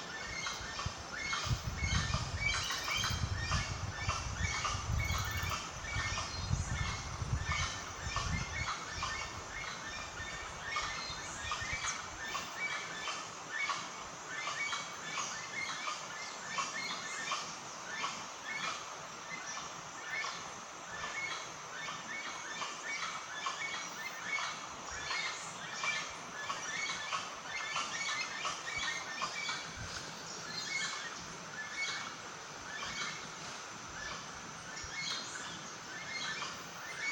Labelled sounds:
Grey-headed Chachalaca (Ortalis cinereiceps)
- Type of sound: alarm call